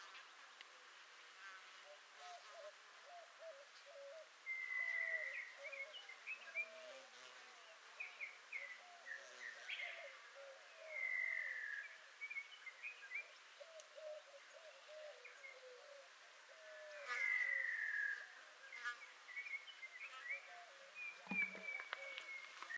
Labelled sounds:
Montezuma Quail (Cyrtonyx montezumae)
- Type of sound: duet